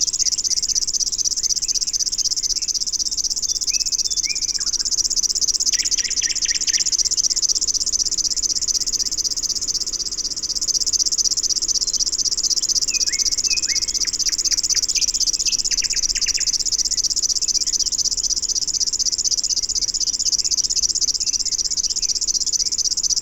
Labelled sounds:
River Warbler (Locustella fluviatilis)
- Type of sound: song